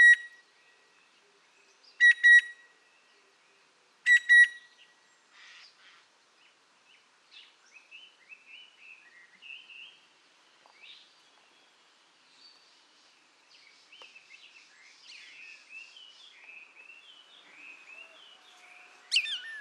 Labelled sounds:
Chestnut-winged Cuckoo (Clamator coromandus)